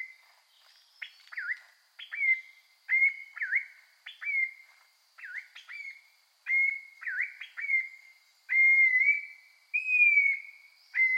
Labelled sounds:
Falcated Wren-Babbler (Ptilocichla falcata)
- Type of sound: song
- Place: Narra, Palawan, Mount Victoria, Philippines
- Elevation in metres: 1345
- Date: 2016-05-13 08:30